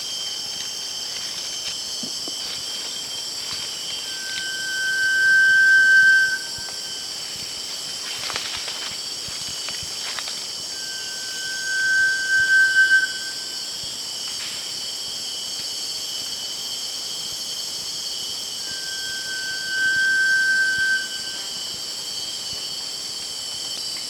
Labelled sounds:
Rail-babbler (Eupetes macrocerus)
- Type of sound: song